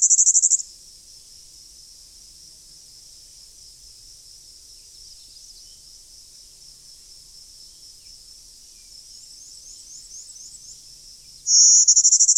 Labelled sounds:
Golden-winged Warbler (Vermivora chrysoptera)
- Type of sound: song